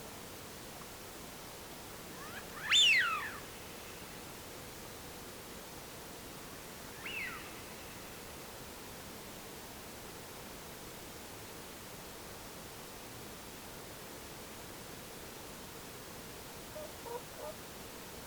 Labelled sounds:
Eurasian Wigeon (Mareca penelope)